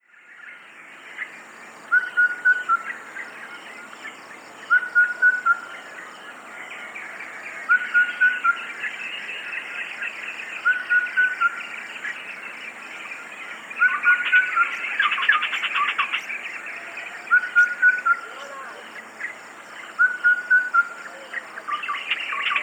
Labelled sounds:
Indian Cuckoo (Cuculus micropterus)
- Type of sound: song
- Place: Sabah Tea Gardens, Ranau, Sabah, Malaysia
- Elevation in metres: 460
- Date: 2017-12-27 05:33